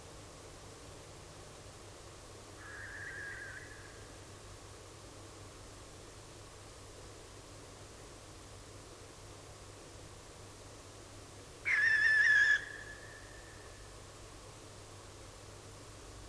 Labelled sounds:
Western Barn Owl (Tyto alba)
- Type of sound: flight call
- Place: Tjele, Viborg Municipality, Central Denmark Region, Denmark
- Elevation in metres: 10
- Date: 2022-03-22 04:00